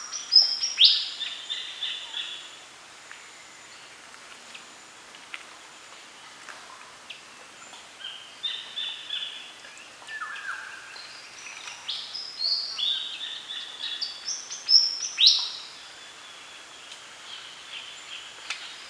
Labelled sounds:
Malaysian Pied Fantail (Rhipidura javanica)
- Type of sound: song